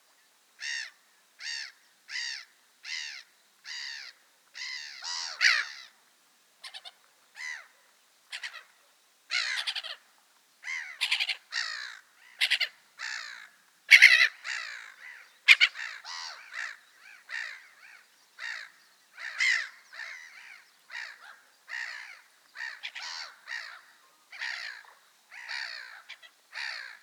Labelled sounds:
Black-headed Gull (Chroicocephalus ridibundus)
- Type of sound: flight call, nocturnal flight call
- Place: Saint-Joachim, Loire-Atlantique, Pays de la Loire, France
- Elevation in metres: 0
- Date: 2019-06-09 00:30